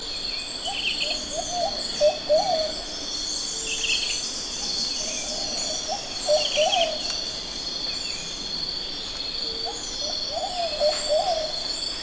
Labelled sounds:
Plumbeous Pigeon (Patagioenas plumbea)
- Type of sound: song
- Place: Finca Monteverde at Olinda II, Merida, Venezuela
- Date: 2000-07-26 07:00
- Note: ID certainty 100%. (Archiv. tape 112 side B track 9 seq. A)